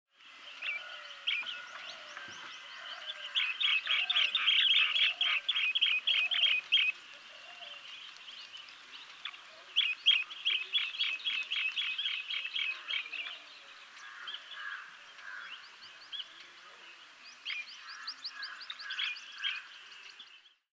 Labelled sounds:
Chestnut-headed Bee-eater (Merops leschenaulti)